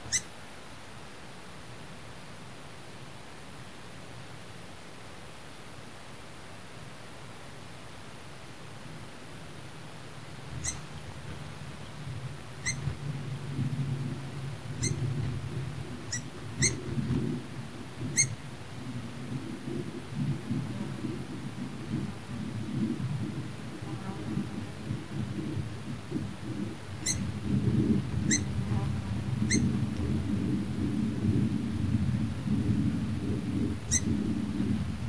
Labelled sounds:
Perija Metaltail (Metallura iracunda)